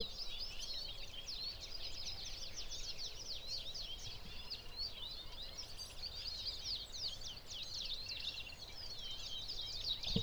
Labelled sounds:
Atlantic Canary (Serinus canaria)
- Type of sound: song
- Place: Regatos_Alta, Portugal
- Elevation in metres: 300
- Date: 2023-04-06 10:21